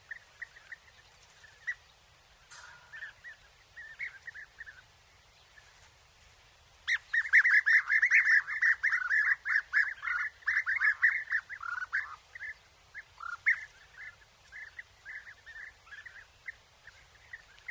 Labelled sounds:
European Bee-eater (Merops apiaster)